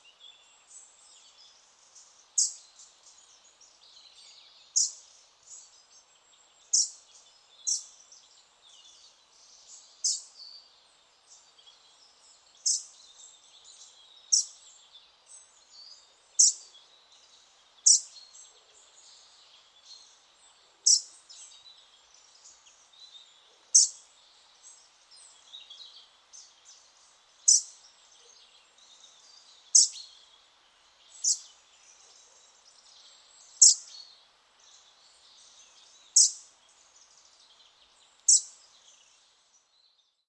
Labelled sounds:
European Robin (Erithacus rubecula)
- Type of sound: call